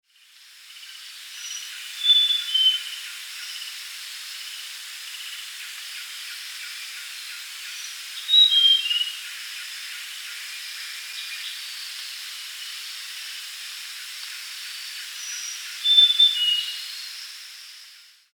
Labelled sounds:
Grey-chested Jungle Flycatcher (Cyornis umbratilis)
- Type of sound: song
- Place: Pasoh Forest Reserve, Negeri Sembilan, Malaysia